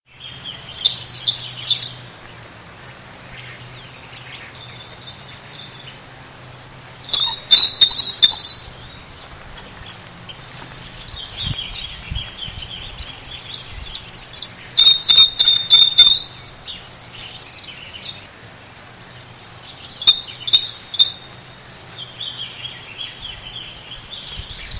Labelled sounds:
Blacksmith Thrush (Turdus subalaris)
- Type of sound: song
- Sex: male
- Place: Parque do Caracol, Canela, Rio Grande do Sul, state, Brazil
- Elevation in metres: 700
- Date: 2013-10-30 10:00